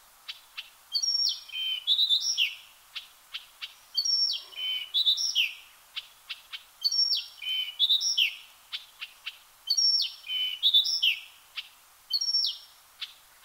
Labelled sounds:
Blyth's Reed Warbler (Acrocephalus dumetorum)